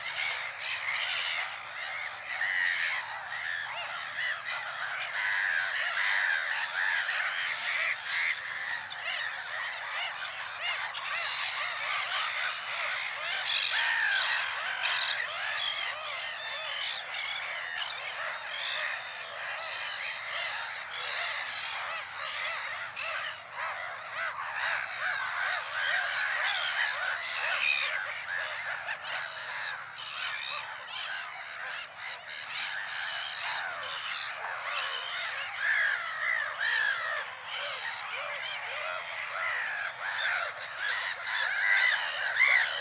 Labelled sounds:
Black-headed Gull (Chroicocephalus ridibundus)